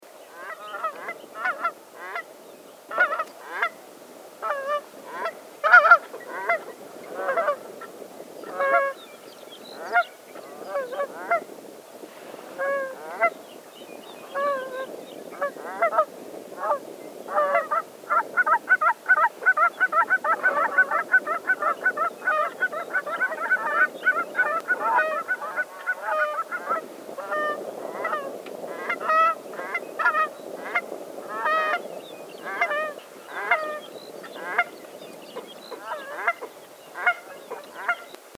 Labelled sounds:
Cackling Goose (Branta hutchinsii)
- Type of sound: call
- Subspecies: taverneri
- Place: Mile 37 Ridge, Teller Highway, Nome Census Area, Alaska, United States
- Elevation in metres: 300
- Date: 2015-06-03 06:30
- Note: Approx location only